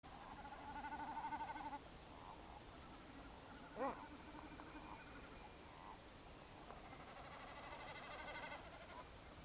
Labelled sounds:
Ruff (Calidris pugnax)
- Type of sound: call
- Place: Petropavlovo, Kilemarskiy Rayon, Respublika Mariy El, Russian Federation
- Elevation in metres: 80
- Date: 2019-05-04 16:30